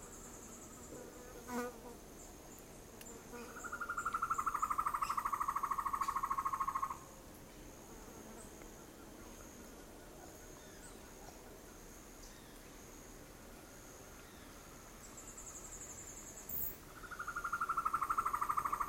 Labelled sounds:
Masked Antpitta (Hylopezus auricularis)
- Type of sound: song